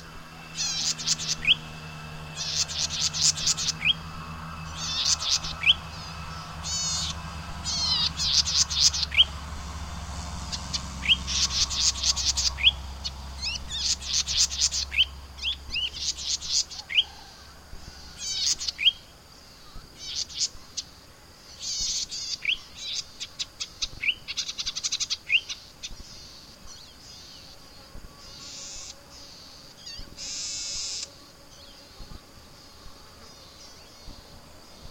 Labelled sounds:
Golden-headed Cisticola (Cisticola exilis)
- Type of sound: song